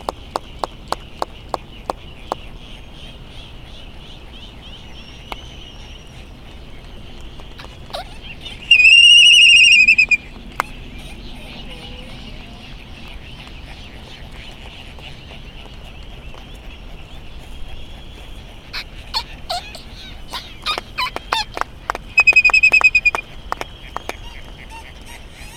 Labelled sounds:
Laysan Albatross (Phoebastria immutabilis)